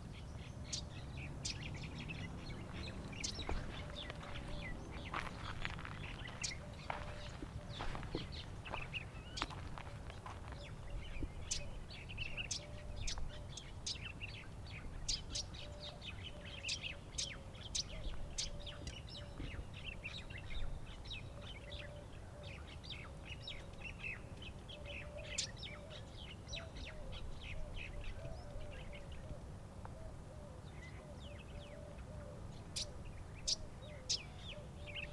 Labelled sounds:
Plain Leaf Warbler (Phylloscopus neglectus)
- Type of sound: call